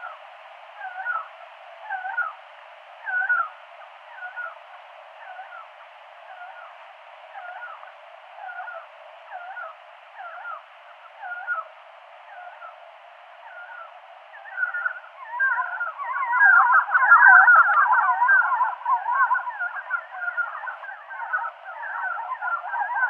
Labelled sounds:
Puna Tinamou (Tinamotis pentlandii)
- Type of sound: song
- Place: Chivay area, Peru
- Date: 2009-08-04 15:00
- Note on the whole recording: ID certainty 100%. (Archiv. tape 548 side A track 78 seq. B)